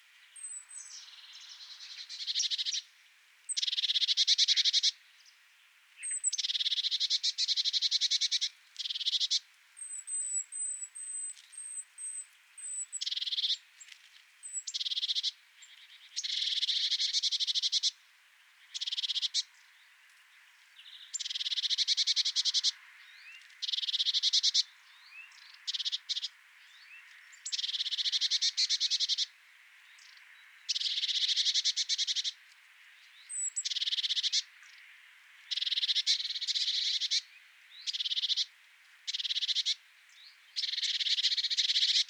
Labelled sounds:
Eurasian Blue Tit (Cyanistes caeruleus)
- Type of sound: alarm call, call, flight call, song
- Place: Herblay, Val-d'Oise, Île-de-France, France
- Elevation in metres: 20
- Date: 2019-01-05 09:00